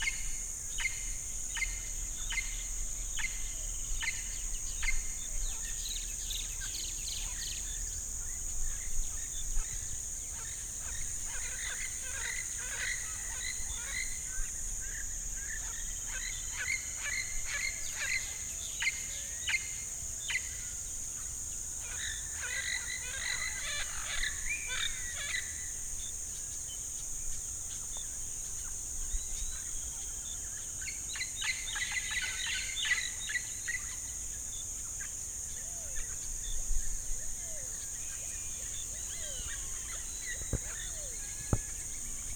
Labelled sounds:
Red-lored Amazon (Amazona autumnalis)